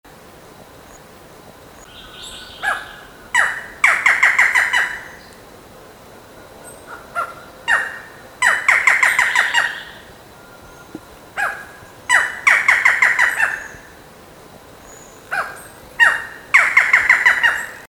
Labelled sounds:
Barred Forest Falcon (Micrastur ruficollis)
- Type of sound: song
- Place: Calakmul, Campeche, Mexico
- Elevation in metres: 240
- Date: 2018-05-11 11:30